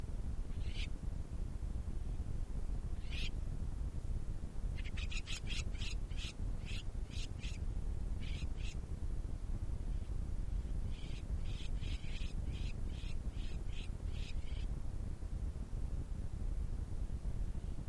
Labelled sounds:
Crowned Lapwing (Vanellus coronatus)
- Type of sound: alarm call
- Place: Mara Siria Camp, Mara Triangle, Kenya
- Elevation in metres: 1800
- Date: 2014-10-24 14:00